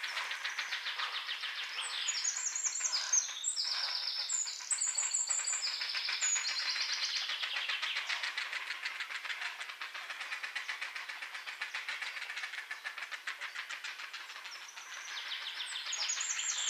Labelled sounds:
Grey Heron (Ardea cinerea)